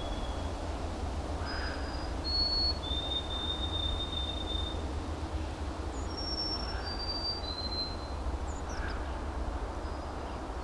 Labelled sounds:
White-throated Sparrow (Zonotrichia albicollis)
- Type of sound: song